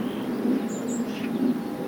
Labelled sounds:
Goldcrest (Regulus regulus)
- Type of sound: flight call
- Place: Saint-Rambert-d'Albon, Drôme, Auvergne-Rhône-Alpes, France
- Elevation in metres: 160
- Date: 2020-03-22 10:00